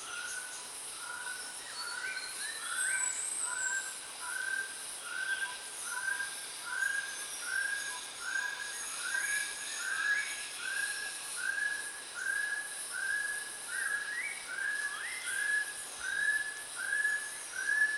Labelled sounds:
Malayan Partridge (Arborophila campbelli)
- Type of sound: song